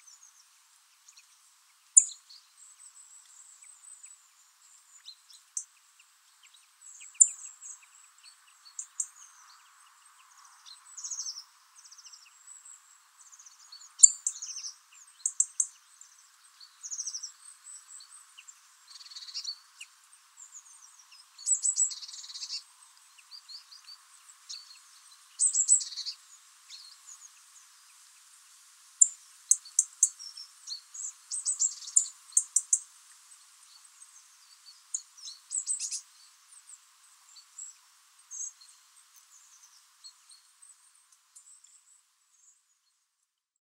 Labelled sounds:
Song Thrush (Turdus philomelos)
- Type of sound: call